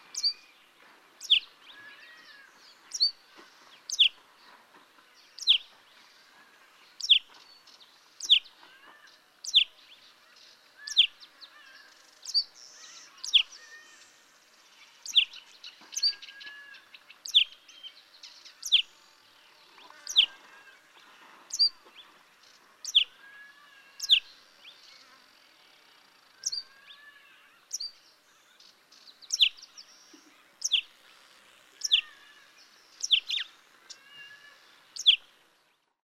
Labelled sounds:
Cape Sparrow (Passer melanurus)